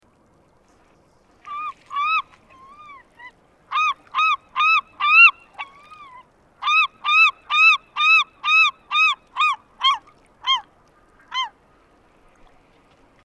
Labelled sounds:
Glaucous-winged Gull (Larus glaucescens)
- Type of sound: call
- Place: Ediz Hook, Clallam Co., Washington, United States
- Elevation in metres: 0
- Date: 2012-09-11 08:40
- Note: natural vocalizations; an atypical version of the long call from a phenotypically pure adult, swimming near a juvenile bird which was following it around